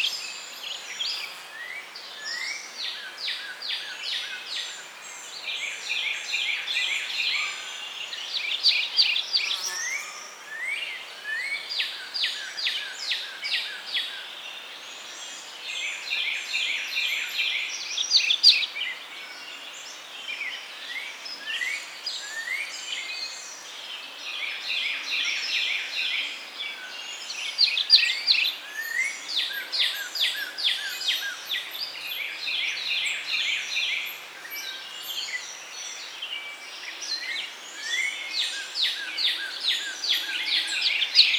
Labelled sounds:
Mourning Warbler (Geothlypis philadelphia)
- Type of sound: song